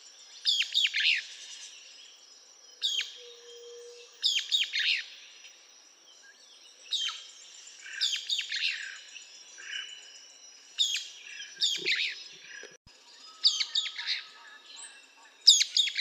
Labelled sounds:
Social Flycatcher (Myiozetetes similis)